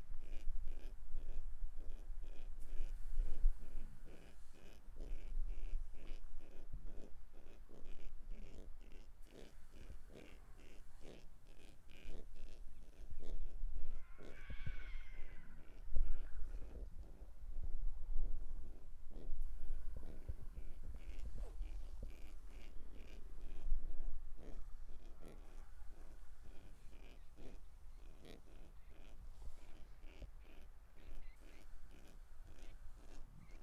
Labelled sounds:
Northern Giant Petrel (Macronectes halli)
- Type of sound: call